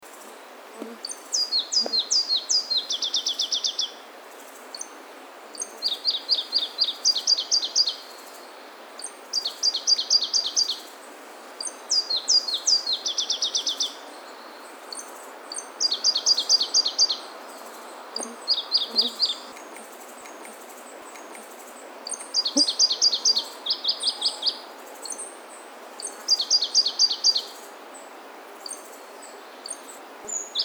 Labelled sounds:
Pallas's Leaf Warbler (Phylloscopus proregulus)
- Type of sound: song
- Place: Bishui National Nature Reserve area (2), Heilongjiang, China
- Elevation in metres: 300
- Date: 2012-07-06 08:00
- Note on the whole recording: In tall, natural mixed woodland along the river, singing from the top of a tall pine tree and impossible to identify for sure with the views obtained. Identification therefore based on comparison of voice with other recordings